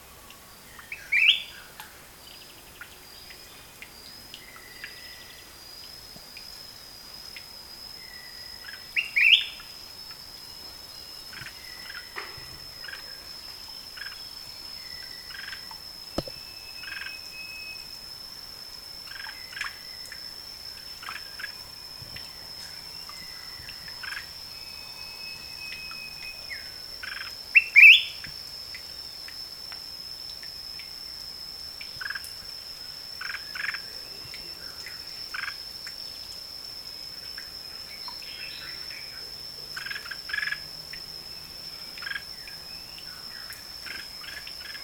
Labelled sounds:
Black-crested Bulbul (Rubigula flaviventris)
- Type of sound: call